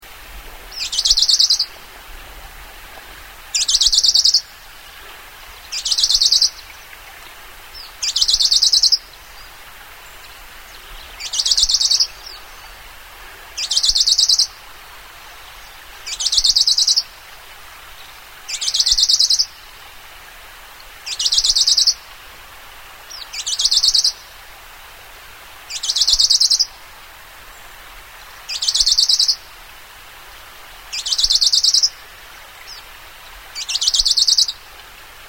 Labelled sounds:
Maquis Canastero (Asthenes heterura)
- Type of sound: song
- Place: Estancia Choro, Serranía Huacayoj, Tarija, Bolivia
- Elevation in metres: 2850
- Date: 1994-11-08 6:15